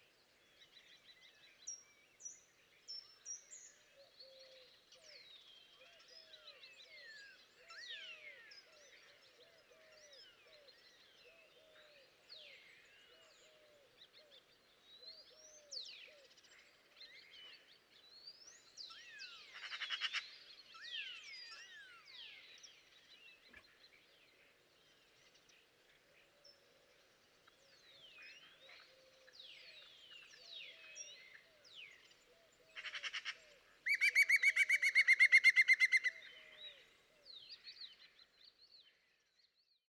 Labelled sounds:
Iberian Green Woodpecker (Picus sharpei)
- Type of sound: song